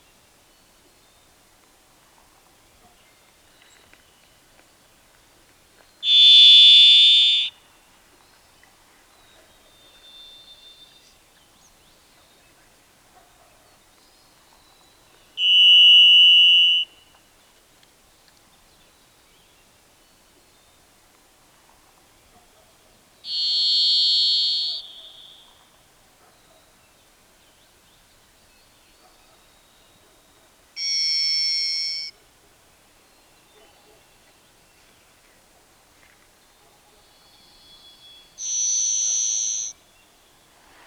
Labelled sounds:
Varied Thrush (Ixoreus naevius)
- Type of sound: song